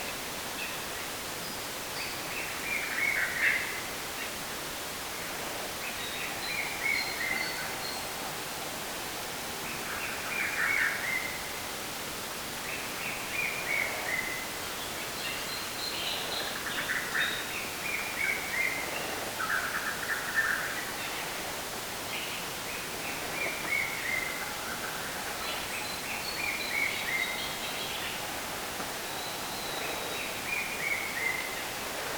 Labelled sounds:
Barred Long-tailed Cuckoo (Cercococcyx montanus)
- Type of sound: call